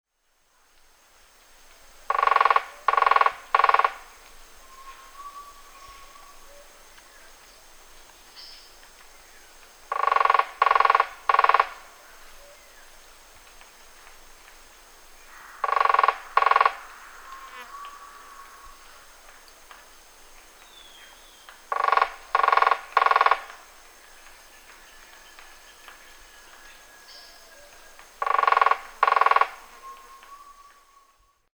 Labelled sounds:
Rufous-breasted Piculet (Picumnus rufiventris)
- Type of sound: tamborilar
- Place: Reserva Florestal Humaitá, Brazil
- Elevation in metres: 180
- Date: 2018-07-18 17:40